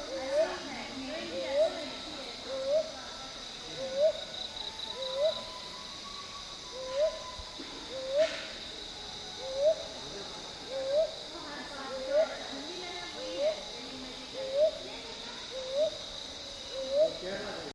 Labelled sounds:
Brown Hawk-Owl (Ninox scutulata)
- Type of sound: song